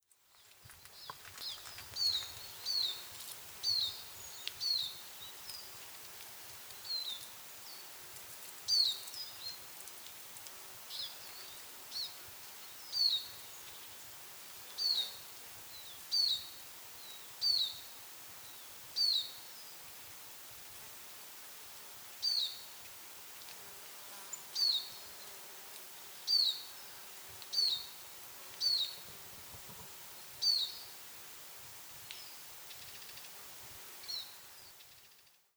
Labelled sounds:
Eurasian Siskin (Spinus spinus)
- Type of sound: call
- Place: Montagna dei Fiori, TE, Italy
- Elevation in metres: 1100
- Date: 2017-10-15 10:30
- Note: A pair feeding on a spruce tree